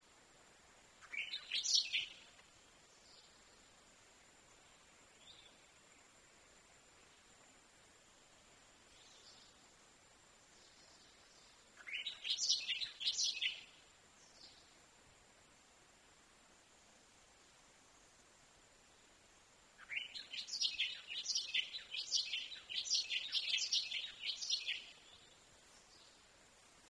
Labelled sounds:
Riverside Wren (Cantorchilus semibadius)
- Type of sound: song
- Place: Charco Azul, Puerto Armuelles, Chiriquí, Panama
- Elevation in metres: 100
- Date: 2011-03-05 11:30